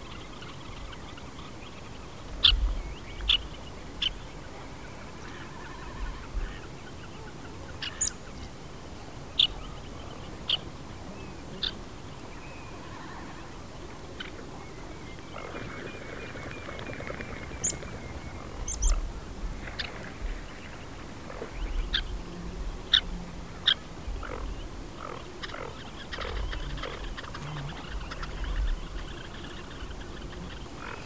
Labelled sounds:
Red-necked Phalarope (Phalaropus lobatus)
- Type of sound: call